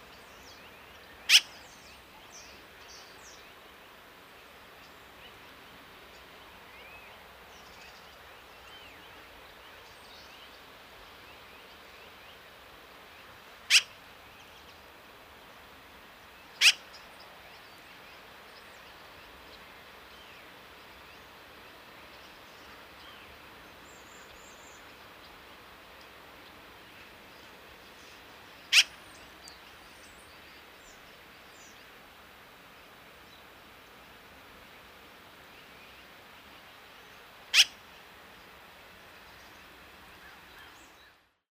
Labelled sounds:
Yellow-billed Magpie (Pica nuttalli)
- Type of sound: call